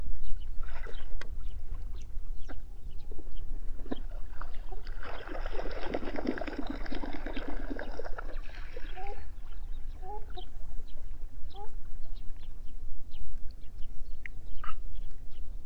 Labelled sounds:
Stejneger's Scoter (Melanitta stejnegeri)
- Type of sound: call
- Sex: female, male
- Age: adult
- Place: Ögiy, O'giinuur, Arkhangai, Mongolia
- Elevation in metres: 1300
- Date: 2023-05-30 10:57
- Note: Same group as XC833156, a simple call at 00:02 & a "huuf" call at 00:14. Still not a great recording for XC, but definitvely the bests of the few days around Ögiynuur, too much wind the following days